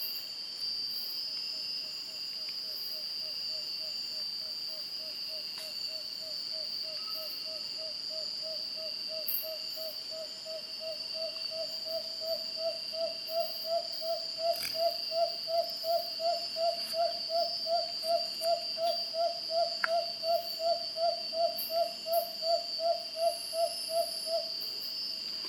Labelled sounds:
Tawny-bellied Screech Owl (Megascops watsonii)
- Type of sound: song
- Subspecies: usta
- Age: adult
- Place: Sinop, Mato Grosso, Estrada Clotilde, Brazil
- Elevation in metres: 380
- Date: 2022-09-20 19:26
- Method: in the hand